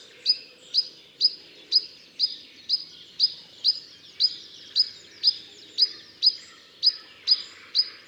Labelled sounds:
European Pied Flycatcher (Ficedula hypoleuca)
- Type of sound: call
- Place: Penderi, Valles pagasts, Latvia
- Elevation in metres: 40
- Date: 2006-04-28 06:35